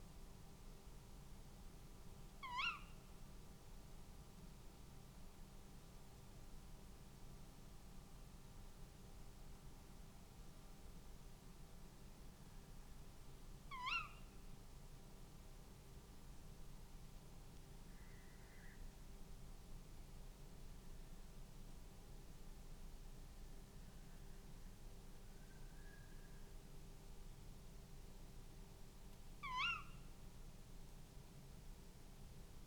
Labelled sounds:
Tawny Owl (Strix aluco)